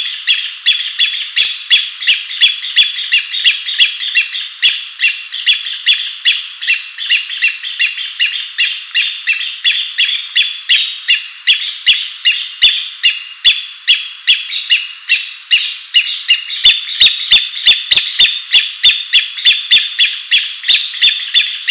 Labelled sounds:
Crowned Hornbill (Lophoceros alboterminatus)
- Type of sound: call